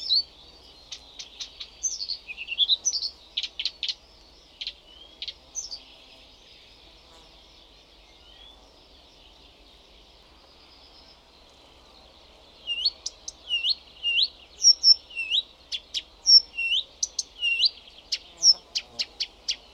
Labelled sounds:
Blyth's Reed Warbler (Acrocephalus dumetorum)
- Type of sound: song